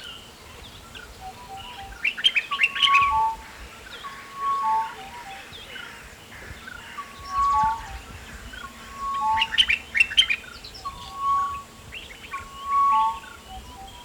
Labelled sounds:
Tropical Boubou (Laniarius major)
- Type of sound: song